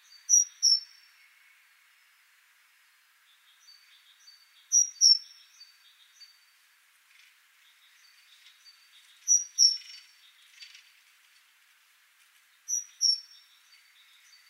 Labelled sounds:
Great Tit (Parus major)
- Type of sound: song